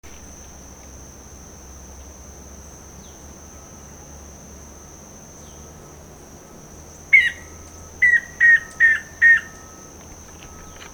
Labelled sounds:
Black-faced Antthrush (Formicarius analis)
- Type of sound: song
- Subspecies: saturatus
- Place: Corregimiento El Valle, municipio de Toledo, departamento de Antioquia, Colombia
- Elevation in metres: 450
- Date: 2010-12-21 17:30
- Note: pos. saturatus